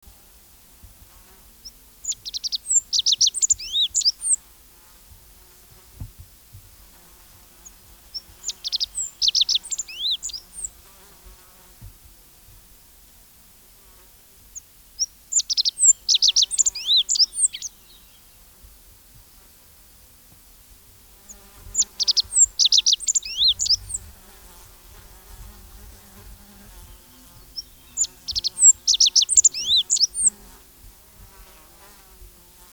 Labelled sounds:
Rock Bunting (Emberiza cia)
- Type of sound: song
- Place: Cévennes National Park (near Vebron), Lozère, Languedoc-Roussillon, France
- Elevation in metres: 1100
- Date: 1992-07-14 10:00